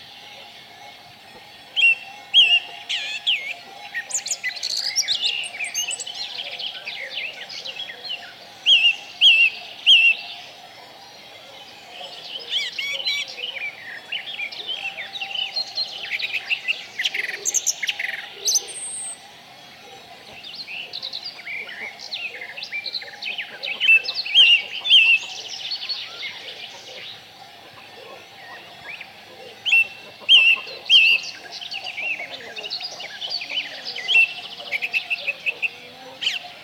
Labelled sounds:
Song Thrush (Turdus philomelos)
- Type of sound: song